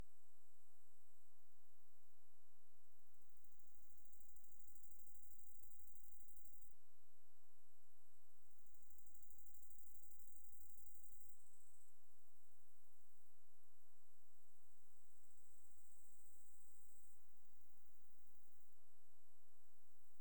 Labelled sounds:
Chorthippus biguttulus
- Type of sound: calling song
- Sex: male
- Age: adult
- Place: Vaals, Vijlen, Netherlands
- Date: 2019-09-06 16:42